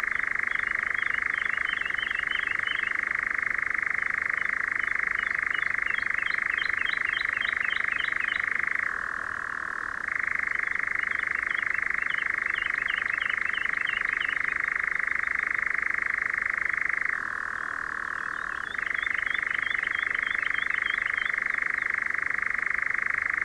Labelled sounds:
European Nightjar (Caprimulgus europaeus)
- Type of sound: song